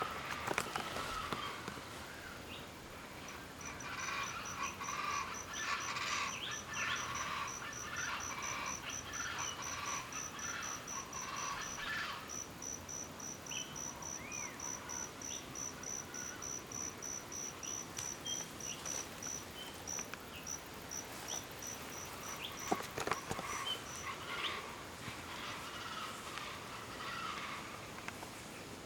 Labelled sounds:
White-bellied Chachalaca (Ortalis leucogastra)
- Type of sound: song
- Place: Zacatecoluca, La Paz, El Salvador
- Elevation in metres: 1100
- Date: 2015-09-06 08:00